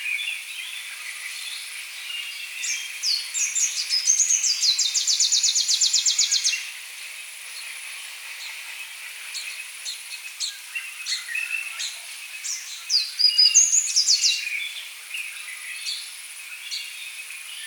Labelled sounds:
Olive-bellied Sunbird (Cinnyris chloropygius)
- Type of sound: song